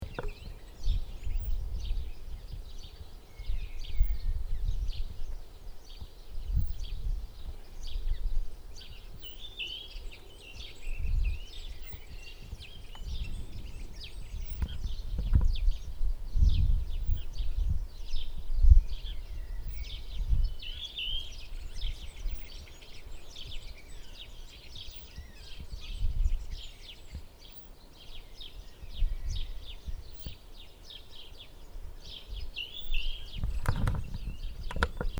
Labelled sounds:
Redwing (Turdus iliacus)
- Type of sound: song
- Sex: male
- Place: Virkie, Shetland Islands, Scotland, United Kingdom
- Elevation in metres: 30
- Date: 2019-05-23 07:30
- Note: Bird giving 'simple' song in garden, with other garden birds in background